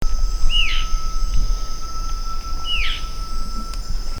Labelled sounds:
Black-faced Antbird (Myrmoborus myotherinus)
- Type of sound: call
- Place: Ramal Seringal Cachoeira, Xapuri, Acre, Brazil
- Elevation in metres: 260
- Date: 2013-06-25 07:30